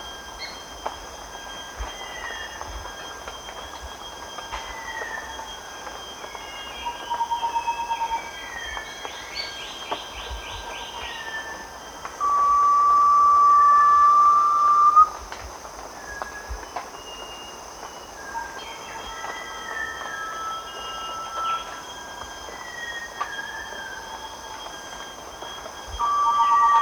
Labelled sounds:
Black-crowned Pitta (Erythropitta ussheri)
- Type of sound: song